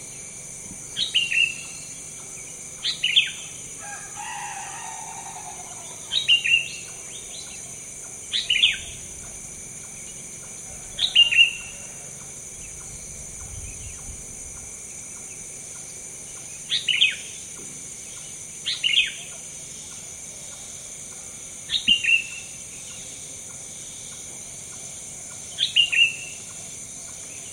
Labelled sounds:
Sooty-headed Bulbul (Pycnonotus aurigaster)
- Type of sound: song
- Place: Kecamatan Selat, Kabupaten Kapuas, Kalimantan Tengah, Indonesia
- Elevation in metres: 0
- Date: 2015-04-12 04:30